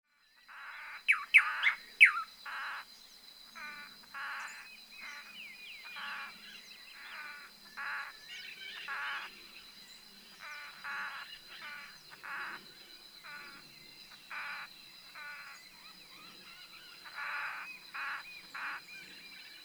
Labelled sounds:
Blue Manakin (Chiroxiphia caudata)
- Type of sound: lek
- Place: Trilha do Tanque Grande, Brazil
- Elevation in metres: 1280
- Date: 2019-10-21 06:15